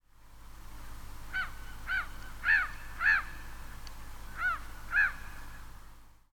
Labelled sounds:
Black-headed Gull (Chroicocephalus ridibundus)
- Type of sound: nocturnal flight call
- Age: adult
- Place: Arrondissement d'Orléans (near Chécy), Loiret, Centre-Val de Loire, France
- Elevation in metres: 110
- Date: 2024-03-04 02:00